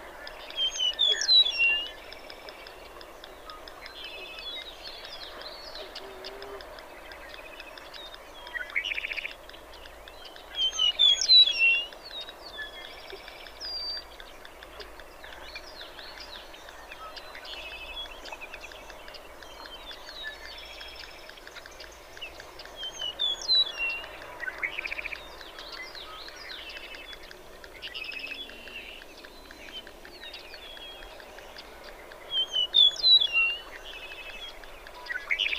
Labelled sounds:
Yellow Rail (Coturnicops noveboracensis)
- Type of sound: song